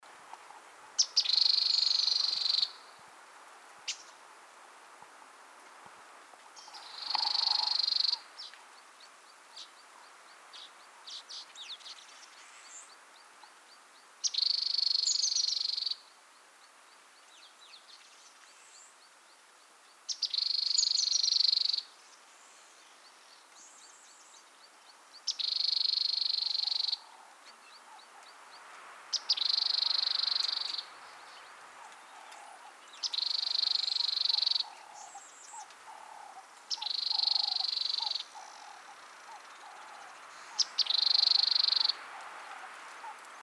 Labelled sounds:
Namaqua Warbler (Phragmacia substriata)
- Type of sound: song
- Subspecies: substriata
- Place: Tankwa River, Tankwa Karoo NP, Breede River DC, Cape Winelands, Western Cape, South Africa
- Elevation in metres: 380
- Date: 2019-10-23 06:37